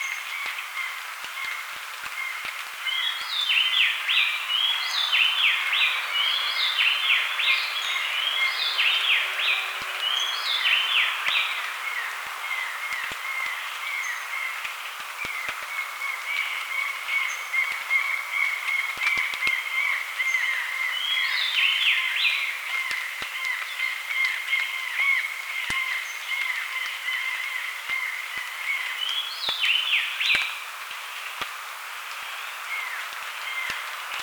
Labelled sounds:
Spot-breasted Wren (Pheugopedius maculipectus)
- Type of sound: song
- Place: Xalapa Enríquez, Xalapa, Veracruz, Mexico
- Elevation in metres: 1400
- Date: 2016-04-08 07:30